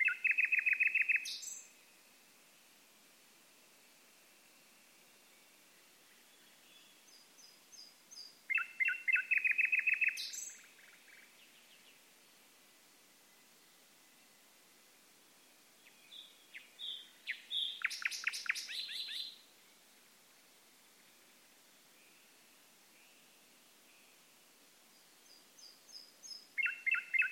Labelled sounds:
Common Nightingale (Luscinia megarhynchos)
- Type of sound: song